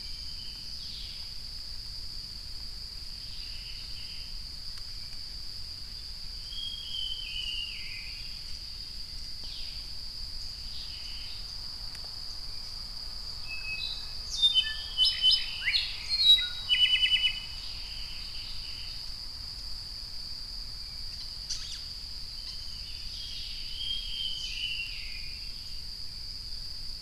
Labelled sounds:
Slate-colored Solitaire (Myadestes unicolor)
- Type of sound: song